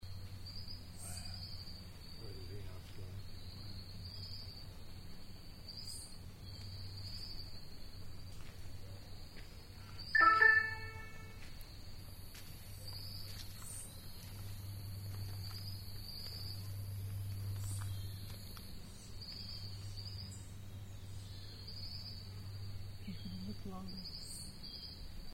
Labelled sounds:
Turquoise Dacnis (Dacnis hartlaubi)
- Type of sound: call
- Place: Laguna de Pedro Palo, Cundinamarca, Colombia
- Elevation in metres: 2000
- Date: 2012-03-17 10:00
- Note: Male responding to playback in the canopy